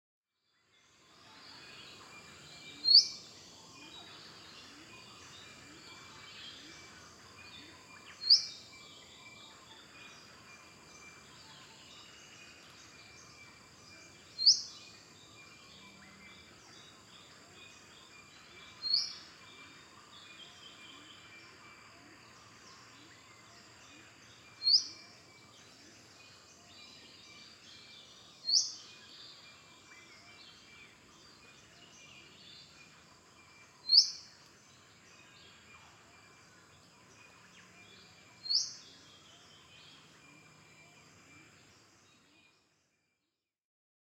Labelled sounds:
Australian Golden Whistler (Pachycephala pectoralis)
- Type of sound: call
- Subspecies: pectoralis
- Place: Butchers Creek, Tablelands Regional, Queensland, Australia
- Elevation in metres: 650
- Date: 2020-01-17 08:30